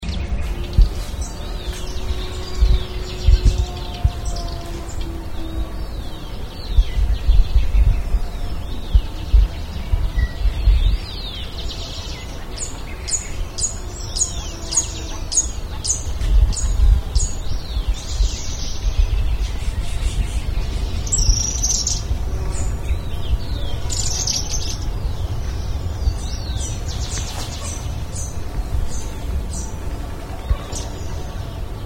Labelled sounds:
Black Flowerpiercer (Diglossa humeralis)
- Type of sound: song
- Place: Cerro de la Conejera (Bogota), Colombia
- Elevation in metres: 2500
- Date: 2009-07-03 07:00